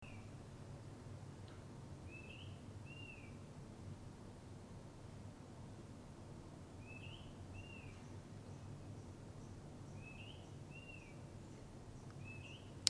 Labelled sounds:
Greater Pewee (Contopus pertinax)
- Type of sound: dawn song
- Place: Guatemala City, Guatemala
- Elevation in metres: 1500
- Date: 2014-11-23 06:19